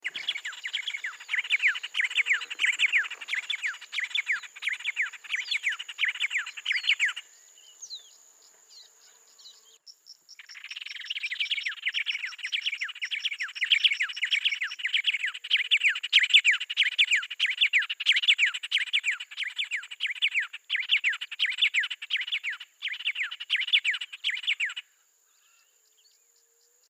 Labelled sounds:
White-rumped Tanager (Cypsnagra hirundinacea)
- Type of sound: call, duet
- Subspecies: pallidigula
- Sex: female, male
- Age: adult
- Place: Barba Azul Nature Reserve, Beni, Bolivia
- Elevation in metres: 150
- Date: 2021-11-12 07:01
- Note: first part is natural; interval shortened at 0:10, when two of the original birds did one call series duet, now in response to playback, but then flew off and did not resume